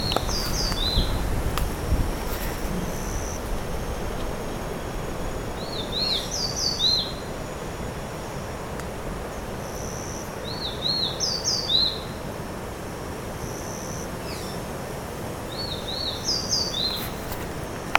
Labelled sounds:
Elegant Tit (Pardaliparus elegans)
- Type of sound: call
- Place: Sibilaw Research Station Panay, Philippines
- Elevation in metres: 800
- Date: 2017-03-16 08:00